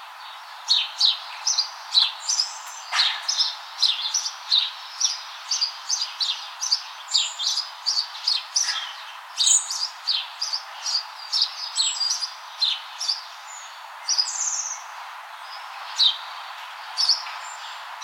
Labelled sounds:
House Sparrow (Passer domesticus)